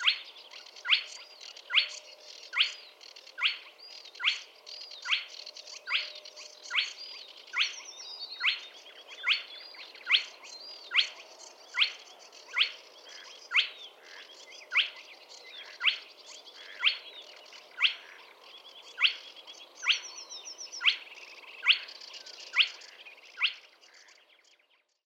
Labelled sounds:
Spotted Crake (Porzana porzana)
- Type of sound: song